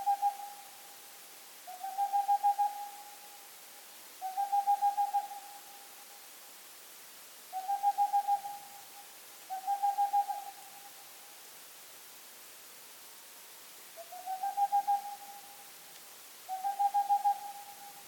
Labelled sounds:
Boreal Owl (Aegolius funereus)
- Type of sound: song